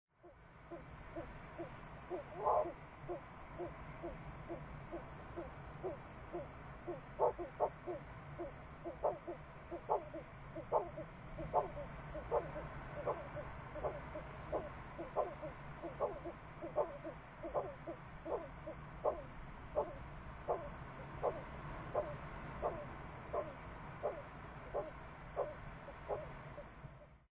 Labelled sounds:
Bulwer's Petrel (Bulweria bulwerii)
- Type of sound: song
- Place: La Graciosa, Las Palmas, Canarias, Spain
- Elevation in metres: 180
- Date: 2020-07-21 04:00